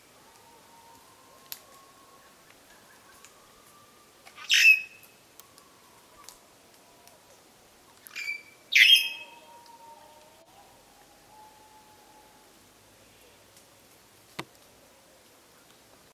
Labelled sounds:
Cape Parrot (Poicephalus robustus)
- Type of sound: call
- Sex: female, male
- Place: Alice (near Hogsback), Amatole, Eastern Cape, South Africa
- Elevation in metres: 1200
- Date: 2015-05-31 11:00
- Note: Calls produced by a feeding group in a patch of indigenous forest. Recording not altered in any way